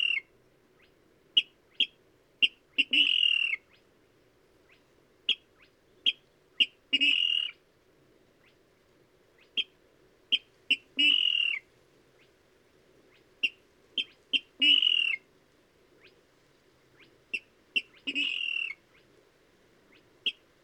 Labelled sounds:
Water Rail (Rallus aquaticus)
- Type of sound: song